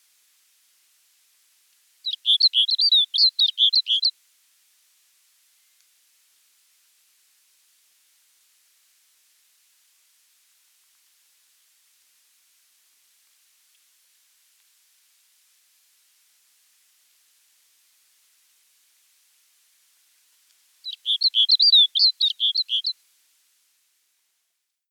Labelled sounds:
Snow Bunting (Plectrophenax nivalis)
- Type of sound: song